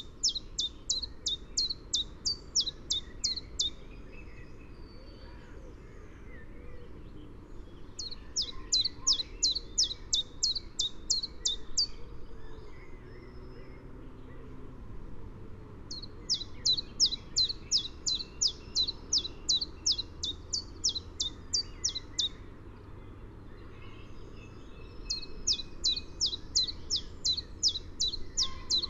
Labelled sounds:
Common Chiffchaff (Phylloscopus collybita)
- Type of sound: song